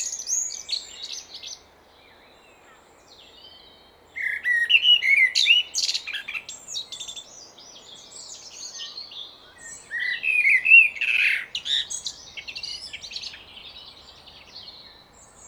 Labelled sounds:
Common Blackbird (Turdus merula)